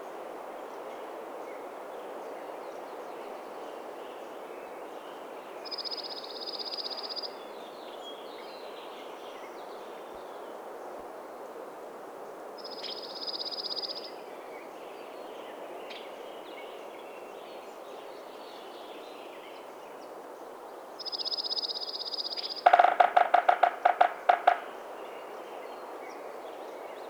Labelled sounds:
Red-breasted Sapsucker (Sphyrapicus ruber)